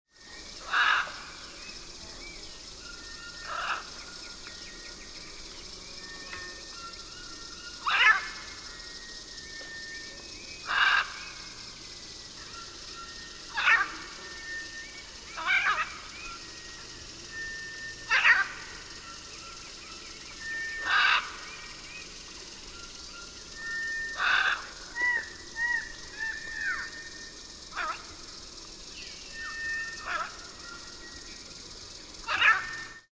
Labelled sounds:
Scarlet Macaw (Ara macao)
- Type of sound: call, perched call
- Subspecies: macao
- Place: Ecuador Yasuní Research Station, Parque Nacional Yasuní, Orellana, Ecuador
- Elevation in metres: 280
- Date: 2011-01-13 9:50